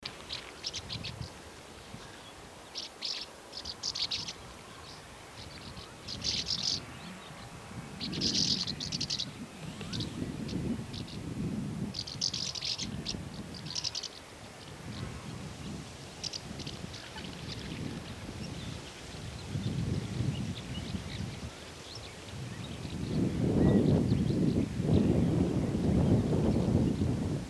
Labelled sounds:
Common House Martin (Delichon urbicum)
- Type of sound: call
- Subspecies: urbicum
- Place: Oeverlanden Hollands Diep, Netherlands
- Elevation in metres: 0
- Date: 2010-04-24 15:47